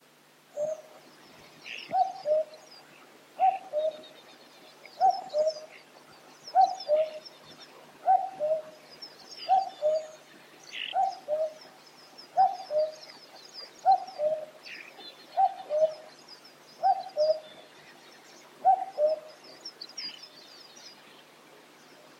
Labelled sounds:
Common Cuckoo (Cuculus canorus)
- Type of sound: song
- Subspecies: bakeri
- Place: Qinghai; Nanqian Forest, China
- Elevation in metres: 3900
- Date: 2005-06-14
- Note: Previously published on AVoCet as AV4174. Certainty: 100%. ID determined by: not specifically indicated; recordist normally sees birds recorded and indicates if any question; distinctive. GPS: Threatened Birds of Asia. Habitat: in spruce forest. noise reduction